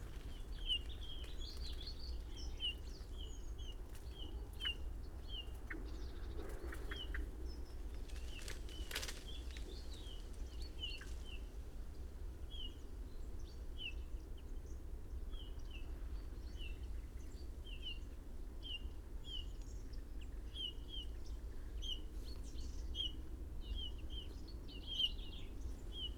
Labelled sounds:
Eurasian Bullfinch (Pyrrhula pyrrhula)
- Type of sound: call
- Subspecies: europaea
- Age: adult
- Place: Ryedale District, (near West Lutton), North Yorkshire, England, United Kingdom
- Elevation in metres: 100
- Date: 2019-10-22 08:22
- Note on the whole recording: Bullfinch call ... parabolic ... not filtered ... background noise